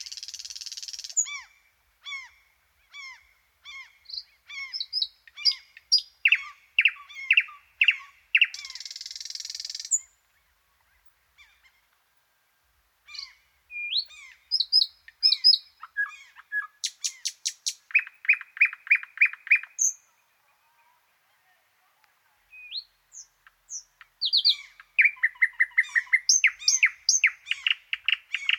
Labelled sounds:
Thrush Nightingale (Luscinia luscinia)
- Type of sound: song